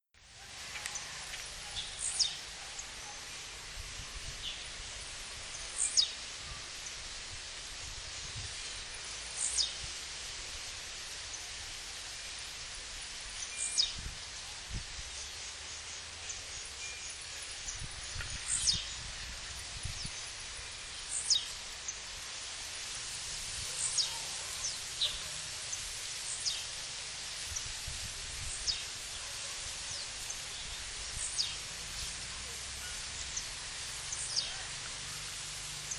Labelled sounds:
Blue-black Grassquit (Volatinia jacarina)
- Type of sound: song
- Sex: male
- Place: Aeroporto Municipal de Ubatuba/SP - Brazil, Brazil
- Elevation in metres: 10
- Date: 2016-04-01 11:21
- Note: Pequeno grupo com quatro aves forrageando nos capinzais que cercam o alambrado do Aeroporto Municipal de Ubatuba, sendo destes apenas 1 macho adulto, que vocaliza nesta gravação . Era um dia com sol entre nuvens, típico do início de outono . Neste mesmo local costumam se agrupar muitas espécies que se alimentam das sementes de capim que abundam nos campos do aeroporto